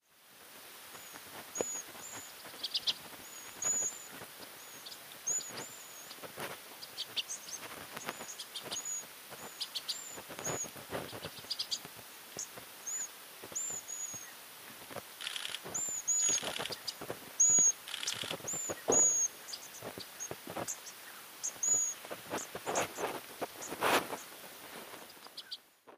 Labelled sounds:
White-browed Tit-warbler (Leptopoecile sophiae)
- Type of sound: call
- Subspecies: obscurus
- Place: Yushu, Qinghai, China
- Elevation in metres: 4500
- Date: 2018-09-27 15:00
- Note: Shrill high pitched sounds in the background